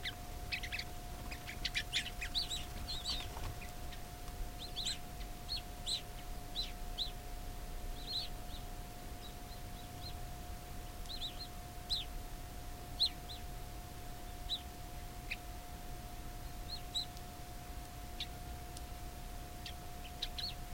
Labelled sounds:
Grey-crowned Rosy Finch (Leucosticte tephrocotis)
- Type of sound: call